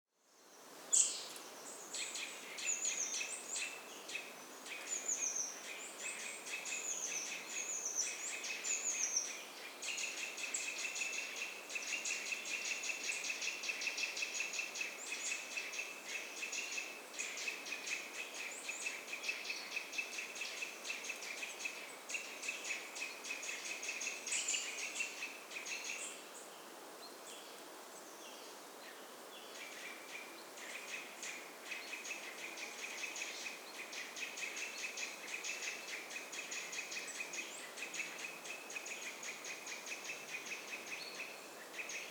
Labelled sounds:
Eurasian Nuthatch (Sitta europaea)
- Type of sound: call
- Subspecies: rubiginosa
- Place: Makarud, Mazandaran Province, Iran
- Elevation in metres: 1400
- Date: 2022-04-19 15:50